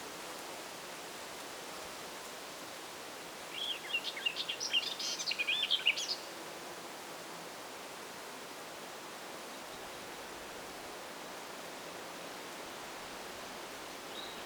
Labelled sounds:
Garden Warbler (Sylvia borin)